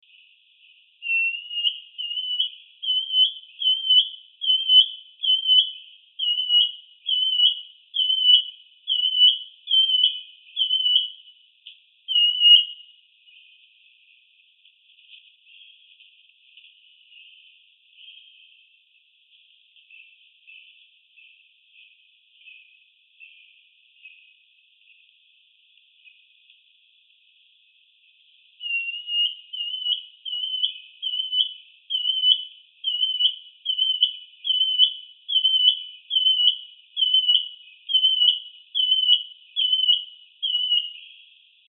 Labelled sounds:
Speckled Mourner (Laniocera rufescens)
- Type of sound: song
- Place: Pipeline Road, Colon, Panama
- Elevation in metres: 100
- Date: 2005-06-02
- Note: solicited response